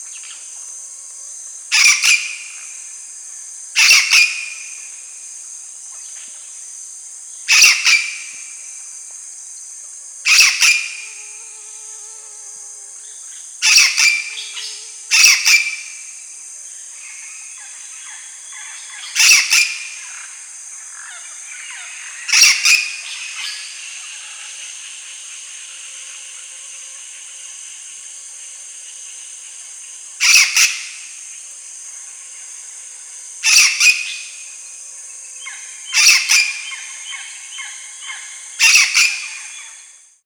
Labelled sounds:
Short-tailed Parrot (Graydidascalus brachyurus)
- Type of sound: call